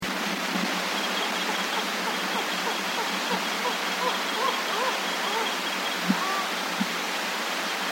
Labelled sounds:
Collared Forest Falcon (Micrastur semitorquatus)
- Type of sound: song
- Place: San Lorenzo; on road Vallegrande - Masicurí, Santa Cruz, Bolivia
- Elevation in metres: 2300
- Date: 1996-10-06 6:00
- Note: Certainty: 99%. At 2300 m